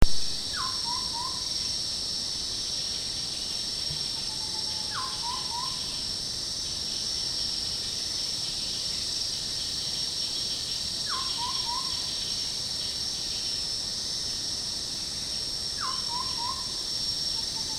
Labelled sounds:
White-browed Scimitar Babbler (Pomatorhinus schisticeps)
- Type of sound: call
- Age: adult
- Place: Tanintharyi, Myeik, Tanintharyi Region, Myanmar
- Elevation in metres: 110
- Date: 2015-06-07 08:30